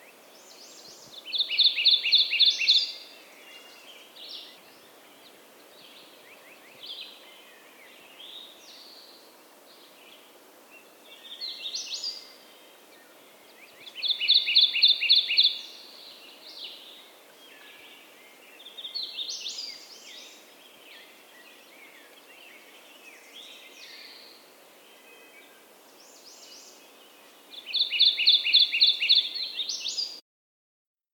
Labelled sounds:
Kentucky Warbler (Geothlypis formosa)
- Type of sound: song
- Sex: male
- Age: adult
- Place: Logan Township (near Petersburg), Huntingdon County, Pennsylvania, United States
- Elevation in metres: 220
- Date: 2020-05-21 09:00